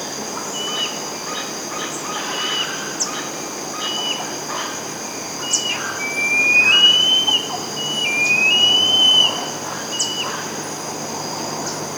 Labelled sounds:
Semiplumbeous Hawk (Leucopternis semiplumbeus)
- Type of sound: song
- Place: Teleférico, Rain Forest, Pococí, Limón Province, Costa Rica
- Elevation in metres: 420
- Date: 2024-02-04 07:30